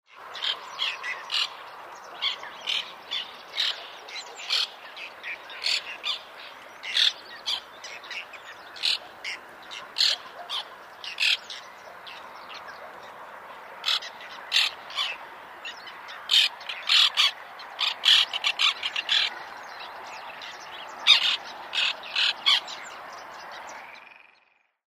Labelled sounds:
White-winged Tern (Chlidonias leucopterus)
- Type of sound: call, flight call, song
- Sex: male
- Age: adult
- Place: Gmina Cyców, łęczyński, Lubelskie, Poland
- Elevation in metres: 170
- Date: 2020-05-02 10:00
- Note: Probably male Whiskered Tern in the background